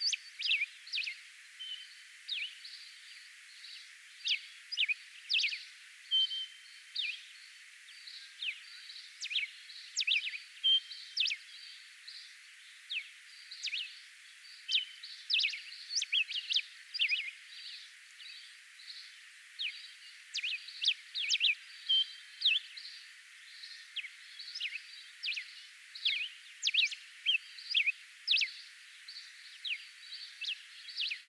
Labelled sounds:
Diuca Finch (Diuca diuca)
- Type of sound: song